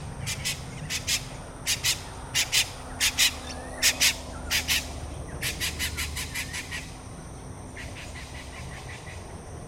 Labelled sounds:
White-fronted Amazon (Amazona albifrons)
- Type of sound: flight call
- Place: El Delfin, 5km N of Liberia on Interamericana, Liberia, Costa Rica
- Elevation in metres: 136
- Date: 2010-09-20
- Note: flight call from one individual of a pair, then two birds calling in last 2-3 seconds